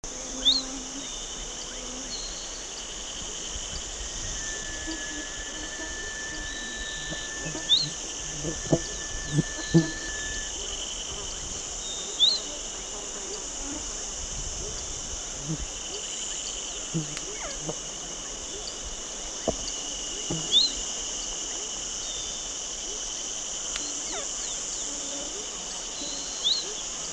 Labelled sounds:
Grey Monjita (Nengetus cinereus)
- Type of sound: call
- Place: Aguará Ñu, Canindeyú, Paraguay
- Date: 1997-11-20